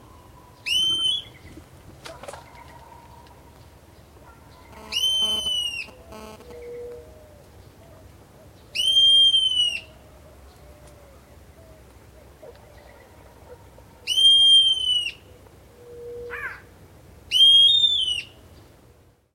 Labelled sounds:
Rusty-margined Flycatcher (Myiozetetes cayanensis)
- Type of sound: call